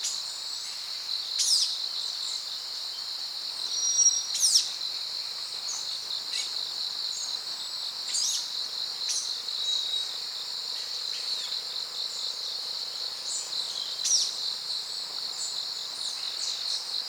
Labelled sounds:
McGregor's Cuckooshrike (Malindangia mcgregori)
- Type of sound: call